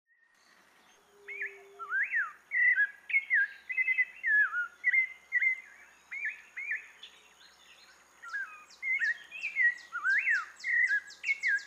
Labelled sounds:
Clay-colored Thrush (Turdus grayi)
- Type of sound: song
- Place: Santa Ana National Wildlife Refuge, Texas, United States
- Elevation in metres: 30
- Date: 2015-05-12 15:35